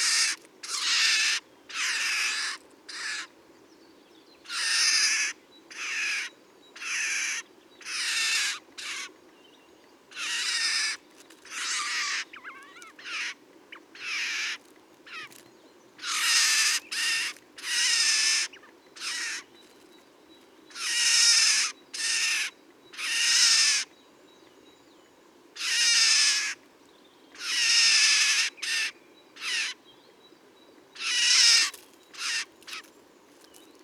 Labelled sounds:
Siberian Jay (Perisoreus infaustus)
- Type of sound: begging call
- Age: juvenile
- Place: Valtavaara, Kuusamo, Finland
- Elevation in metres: 340
- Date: 2008-06-04 02:58